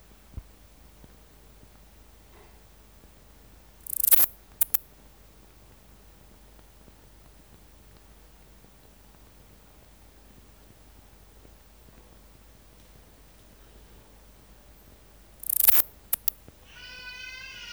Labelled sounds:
Asturian Saddle Bush-cricket (Lluciapomaresius asturiensis)
- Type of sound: calling song
- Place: D. Vila Real, S. de Alvao, Mondim de Basto, Portugal
- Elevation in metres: 700
- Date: 1993-09-13